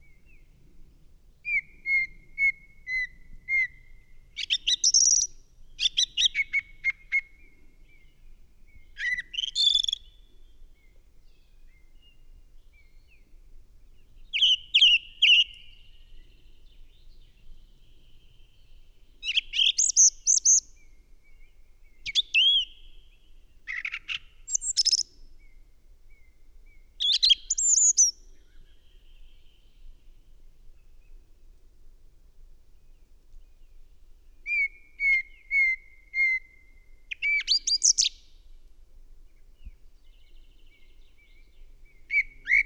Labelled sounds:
Song Thrush (Turdus philomelos)
- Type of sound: song
- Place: Bäcksjön, Umeå, Västerbottens län, Sweden
- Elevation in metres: 70
- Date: 2018-04-29 19:00